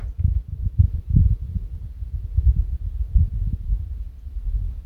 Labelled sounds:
Little Bunting (Emberiza pusilla)
- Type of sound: call, flight call
- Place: Torekov, Båstad Municipality, Skåne County, Sweden
- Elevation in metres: 10
- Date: 2023-10-24 09:15